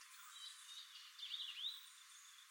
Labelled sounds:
Rufous-naped Greenlet (Pachysylvia semibrunnea)
- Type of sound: call, song
- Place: Santa Cecilia, Serrania de San Lucas, Colombia
- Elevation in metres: 1600
- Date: 2010-01-10 14:00
- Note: In a mixed species flock